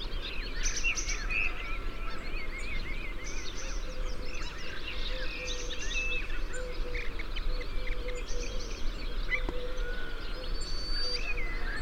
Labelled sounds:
Common Sandpiper (Actitis hypoleucos)